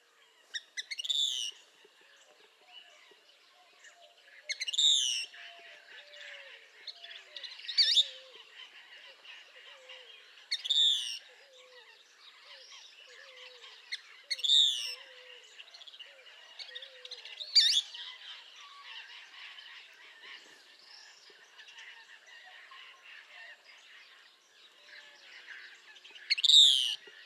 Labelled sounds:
Thick-billed Kingbird (Tyrannus crassirostris)
- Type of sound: call